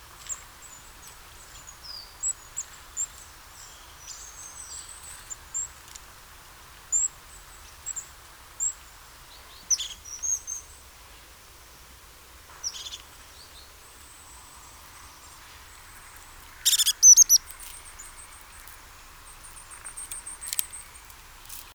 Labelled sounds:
European Crested Tit (Lophophanes cristatus)
- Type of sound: call